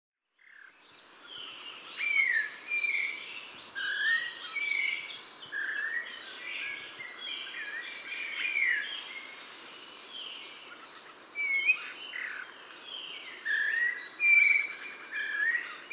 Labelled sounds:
White-chested Alethe (Chamaetylas fuelleborni)